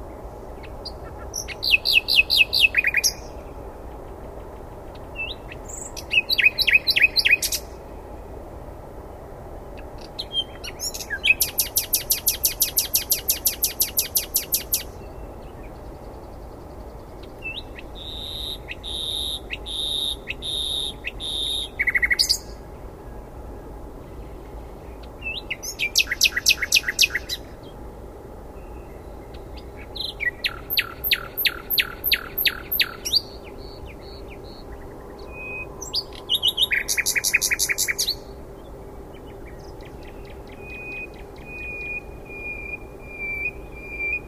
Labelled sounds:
Common Nightingale (Luscinia megarhynchos)
- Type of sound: song